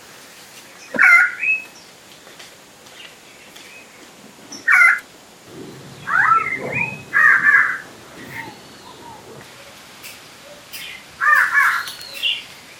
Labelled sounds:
Barred Antshrike (Thamnophilus doliatus)
- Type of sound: call
- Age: adult
- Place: Reserva do Setor Sítio de Recreio Caraíbas-Goiânia, Goiás, Brazil
- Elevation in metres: 750
- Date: 2022-04-11 13:20